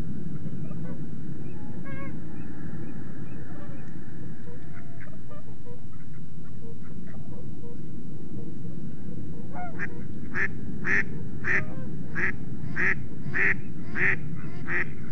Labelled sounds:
Mallard (Anas platyrhynchos)
- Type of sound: call